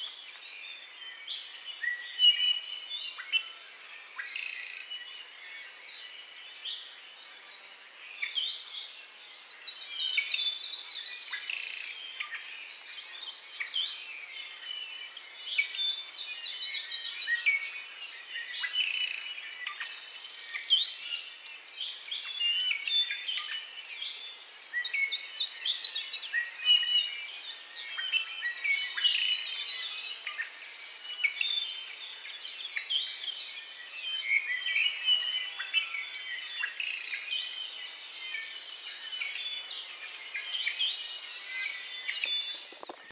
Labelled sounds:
Hawaii Akepa (Loxops coccineus)
- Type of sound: call